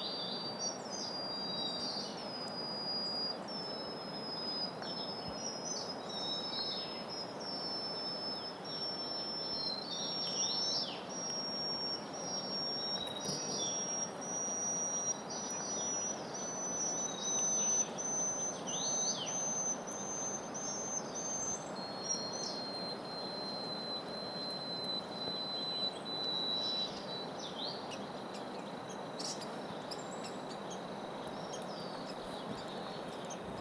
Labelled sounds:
Yellow-bellied Bush Warbler (Horornis acanthizoides)
- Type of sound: song